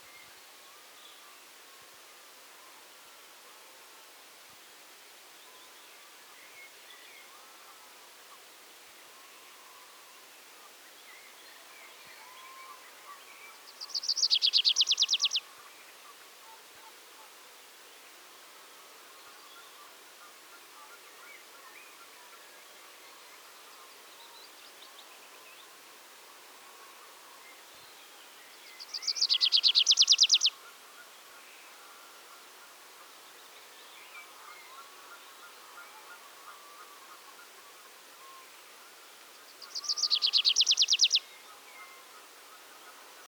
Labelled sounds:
Tree Pipit (Anthus trivialis)
- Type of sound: song